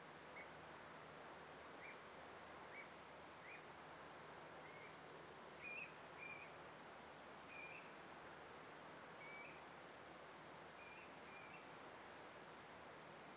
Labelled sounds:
Common Ringed Plover (Charadrius hiaticula)
- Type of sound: nocturnal flight call
- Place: Merville-Franceville-Plage, Calvados, Normandie, France
- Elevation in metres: 10
- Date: 2020-05-07 22:37